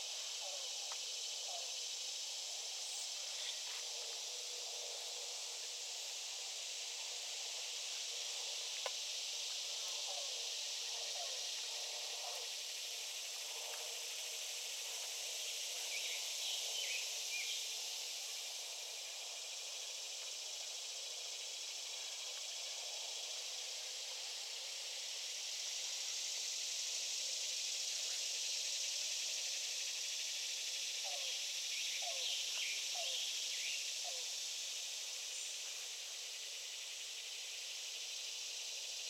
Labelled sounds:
Yellow-billed Cuckoo (Coccyzus americanus)
- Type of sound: call
- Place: Bernards, Somerset County, New Jersey, United States
- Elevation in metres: 70
- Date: 2022-07-29 09:00